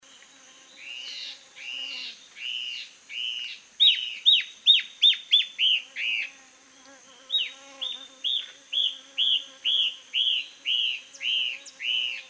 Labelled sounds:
Yellow-browed Antbird (Hypocnemis hypoxantha)
- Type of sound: call, duet, song
- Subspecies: ochraceiventris
- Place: Pousada Thaimaçu. Rio Cururu, Brazil
- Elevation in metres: 250
- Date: 2003-04-13 08:01
- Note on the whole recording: Campinarana